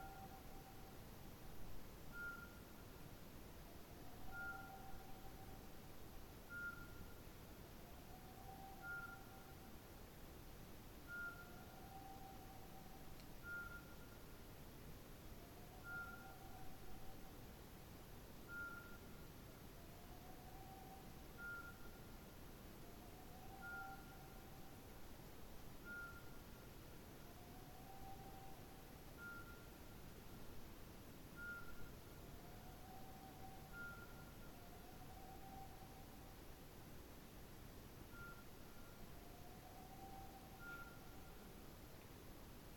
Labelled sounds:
Eurasian Pygmy Owl (Glaucidium passerinum)
- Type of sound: song